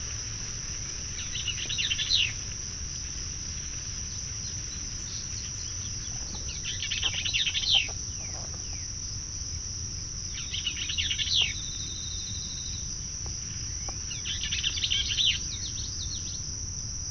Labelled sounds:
Bell's Vireo (Vireo bellii)
- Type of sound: song